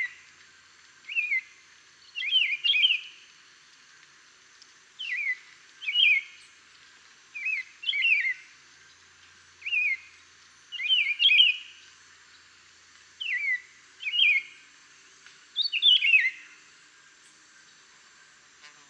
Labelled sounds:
Buff-throated Saltator (Saltator maximus)
- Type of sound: song